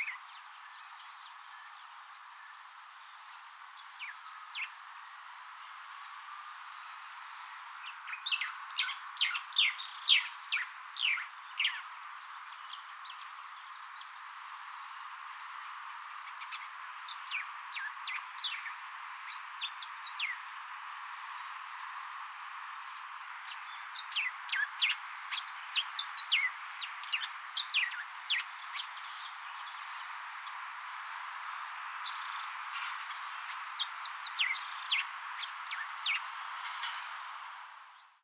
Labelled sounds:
White-browed Sparrow-Weaver (Plocepasser mahali)
- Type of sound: call